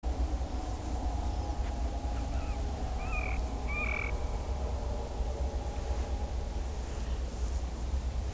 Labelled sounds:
Horned Grebe (Podiceps auritus)
- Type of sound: call
- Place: Khromtau District, Aktobe, Kazakhstan
- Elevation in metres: 260
- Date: 2014-04-27 20:00